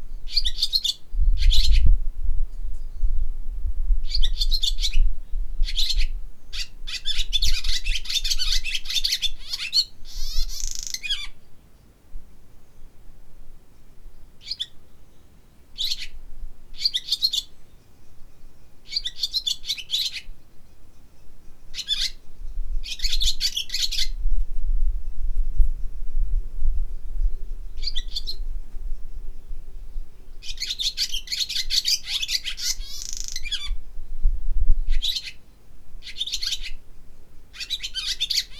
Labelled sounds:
Barn Swallow (Hirundo rustica)
- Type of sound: call